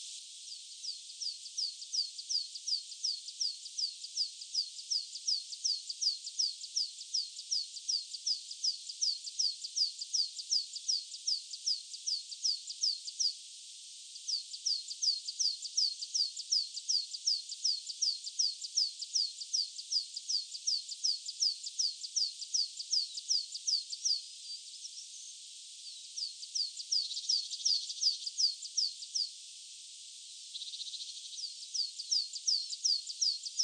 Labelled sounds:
Coal Tit (Periparus ater)
- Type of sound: song
- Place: Siebentischwald, Augsburg, Bavarian Swabia, Bavaria (rew-SÜD-nord-2tan), Germany
- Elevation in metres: 500
- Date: 2016-03-05 07:00